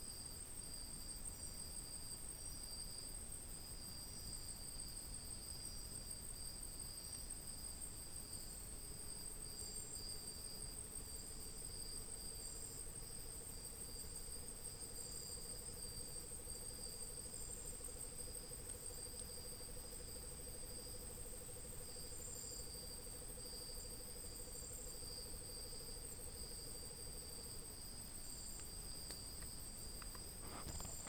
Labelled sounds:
Marbled Frogmouth (Podargus ocellatus)
- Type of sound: call